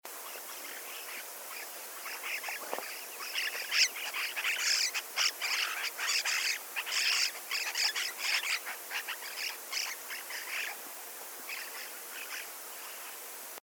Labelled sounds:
Monk Parakeet (Myiopsitta monachus)
- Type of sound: call
- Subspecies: cotorra
- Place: Estancia Cambaras, Santa Cruz, Bolivia
- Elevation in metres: 100
- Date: 1999-08-01 09:15